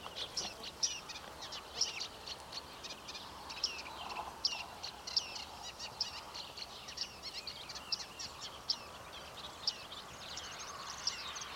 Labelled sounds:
Bearded Reedling (Panurus biarmicus)
- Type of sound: call, flight call
- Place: Laguna de Pitillas, Navarre, Navarre, Spain
- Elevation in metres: 360
- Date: 2022-07-03 10:00